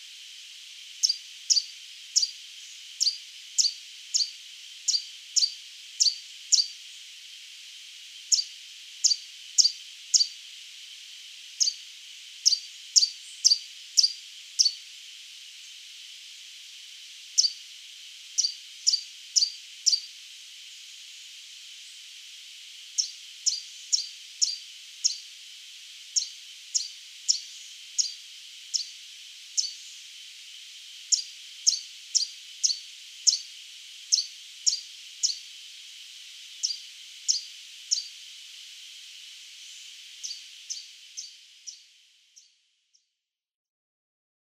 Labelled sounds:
Brown Violetear (Colibri delphinae)
- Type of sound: song